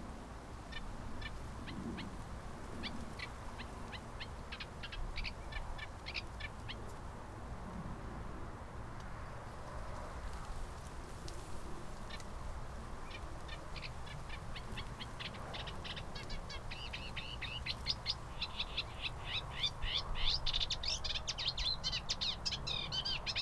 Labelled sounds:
Eurasian Reed Warbler (Acrocephalus scirpaceus)